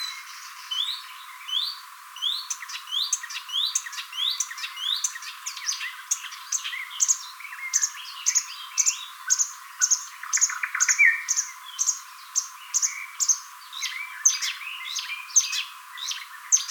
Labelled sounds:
Marsh Warbler (Acrocephalus palustris)